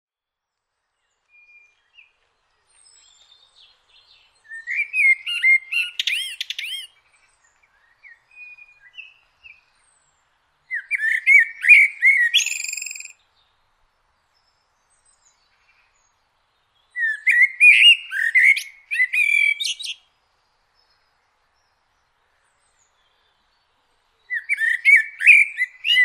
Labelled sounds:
Common Blackbird (Turdus merula)
- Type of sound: song
- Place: Dean Castle Country Park, Kilmarnock, United Kingdom
- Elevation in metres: 64
- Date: 2012-03-08 08:53